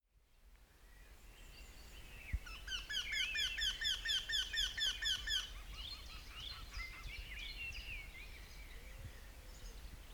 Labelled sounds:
Eurasian Wryneck (Jynx torquilla)
- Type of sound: duet, song
- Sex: female, male
- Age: adult
- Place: Gmina Gołdap (near Czarnowo Wielkie), gołdapski, warmińsko-mazurskie, Poland
- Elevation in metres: 190
- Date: 2021-05-01 08:00
- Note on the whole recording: Backyard orchard, forest edge. A pair by the nestbox